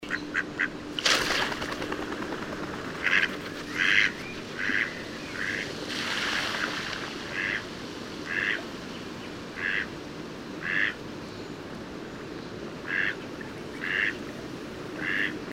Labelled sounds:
Mallard (Anas platyrhynchos)
- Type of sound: call, flight call
- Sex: male
- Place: El Baix Llobregat (near Esparreguera), Barcelona, Catalunya, Spain
- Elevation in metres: 80
- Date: 2017-05-25 13:30
- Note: call in flight, wing beats